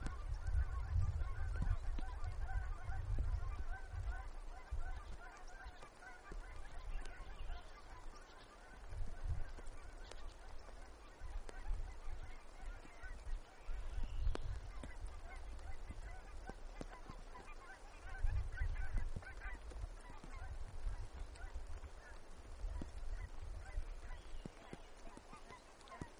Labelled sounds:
Canada Goose (Branta canadensis)
- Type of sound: call